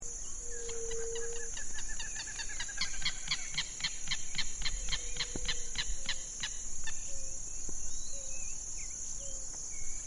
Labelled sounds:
Common Gallinule (Gallinula galeata)
- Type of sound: call
- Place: Reserva Ecológica de Guapi Açu (REGUA), RJ, Brazil
- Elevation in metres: 30
- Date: 2011-11-21 17:31
- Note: Guttural calls. Recorded from the footpaths around the large wetlands near the lodge